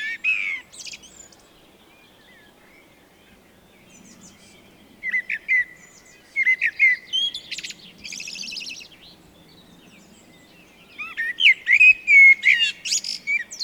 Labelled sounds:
Common Blackbird (Turdus merula)
- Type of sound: song